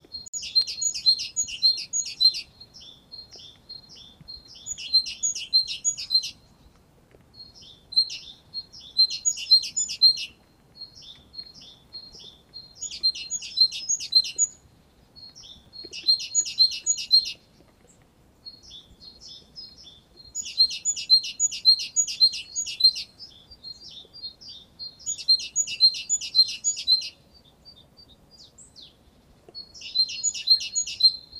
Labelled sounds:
Great Tit (Parus major)
- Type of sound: call, song
- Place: Oder-Spree (near Storkow (Mark)), Brandenburg, Germany
- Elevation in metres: 40
- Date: 2015-02-11 08:10